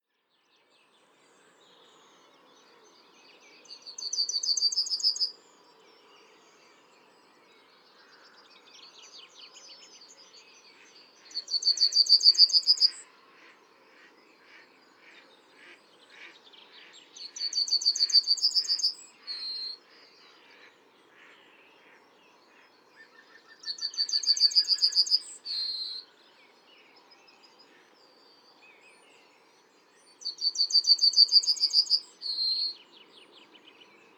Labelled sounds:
Yellowhammer (Emberiza citrinella)
- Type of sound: song
- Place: Barchem, Lochem, Gelderland, Netherlands
- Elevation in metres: 20
- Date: 2018-03-11 08:30